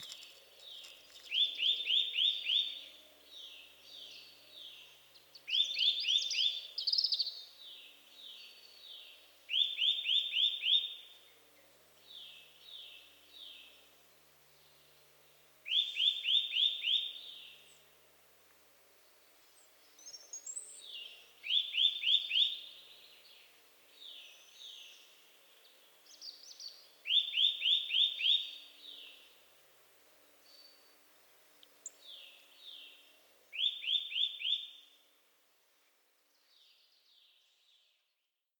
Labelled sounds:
Eurasian Nuthatch (Sitta europaea)
- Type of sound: song